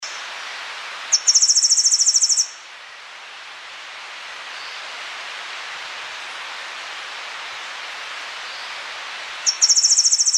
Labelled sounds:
Temminck's Seedeater (Sporophila falcirostris)
- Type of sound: song
- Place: Rio Bonito de Cima - Nova Friburgo - RJ, Brazil
- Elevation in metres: 980
- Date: 2008-04-26 07:10